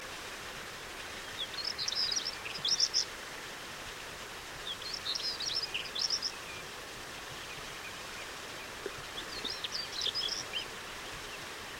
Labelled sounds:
European Stonechat (Saxicola rubicola)
- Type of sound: song
- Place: Pyrénées National Park (near Arbéost), Hautes-Pyrénées, Midi-Pyrénées, France
- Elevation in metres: 1400
- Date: 2019-03-28 08:00